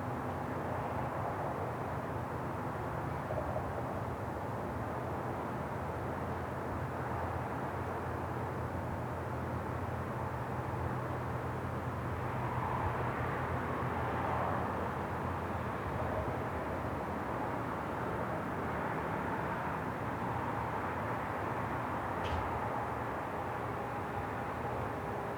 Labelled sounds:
Great Horned Owl (Bubo virginianus)
- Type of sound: song